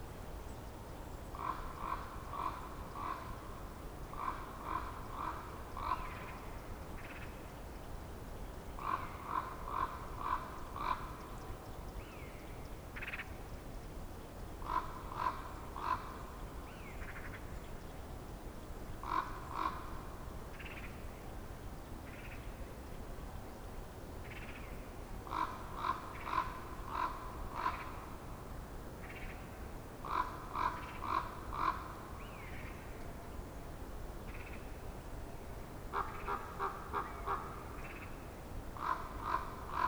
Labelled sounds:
Northern Raven (Corvus corax)
- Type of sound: call